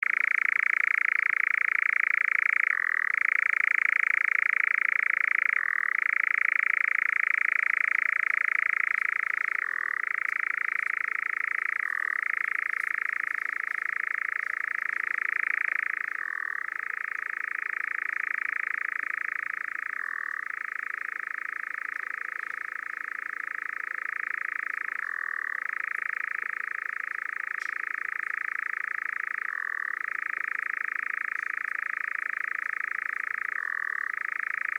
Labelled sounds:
European Nightjar (Caprimulgus europaeus)
- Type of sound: song
- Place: Goirle, Goirle, Noord-Brabant, Netherlands
- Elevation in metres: 20
- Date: 2019-06-23 22:30